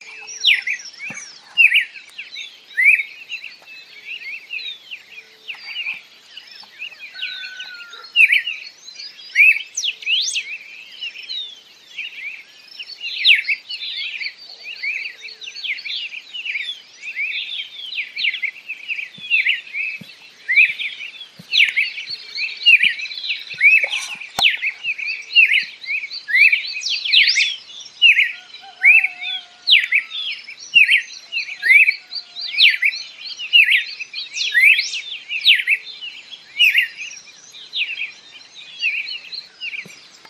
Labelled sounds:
Red-crested Cardinal (Paroaria coronata)
- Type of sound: song
- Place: Parque Estadual do Esphinillo Barra do Quaraí, Brazil
- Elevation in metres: 70
- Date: 2021-11-04 5:37